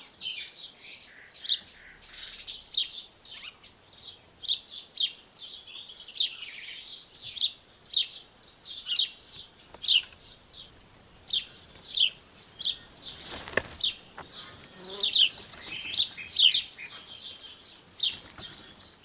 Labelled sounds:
House Sparrow (Passer domesticus)